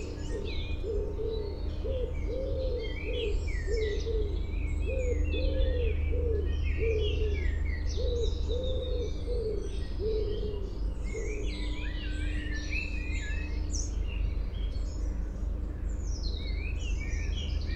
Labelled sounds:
Common Wood Pigeon (Columba palumbus)
- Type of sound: song